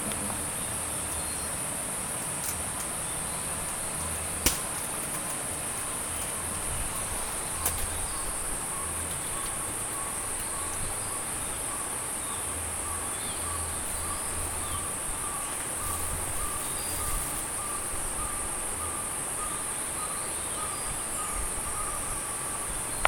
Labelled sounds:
Chestnut-bellied Partridge (Arborophila javanica)
- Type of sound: call
- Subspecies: lawuana
- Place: Cangar-Tahura Raden Soerjo, East Java, Indonesia
- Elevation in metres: 1600
- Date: 2017-09-03 06:30